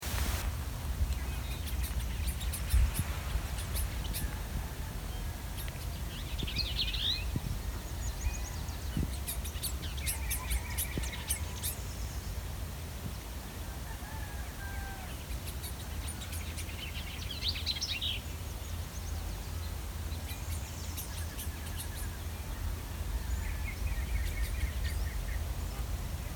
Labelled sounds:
Bell's Vireo (Vireo bellii)
- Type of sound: song
- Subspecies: pusillus
- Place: San Diego, San Diego County, California, United States
- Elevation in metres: 10
- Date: 2019-04-21 09:00